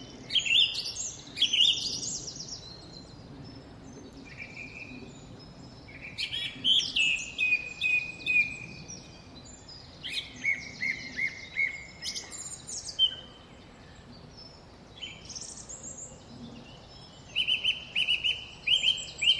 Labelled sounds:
Song Thrush (Turdus philomelos)
- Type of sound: song